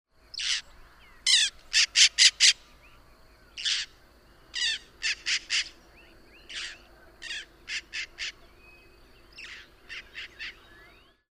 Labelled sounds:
White-fronted Amazon (Amazona albifrons)
- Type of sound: call
- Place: Santa Ana, Petén, Guatemala
- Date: 2024-02-21 07:00